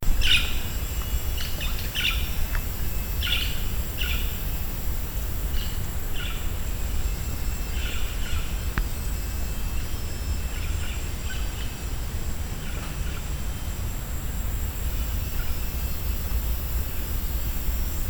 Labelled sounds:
Brown-hooded Parrot (Pyrilia haematotis)
- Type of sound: song
- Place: Pipeline Road, Soberania National Park, Panama
- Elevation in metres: 70
- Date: 2017-03-03 08:01
- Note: Two Brown-hooded Parrots flying overhead. This is a typical detection of this species in the Pipeline Road area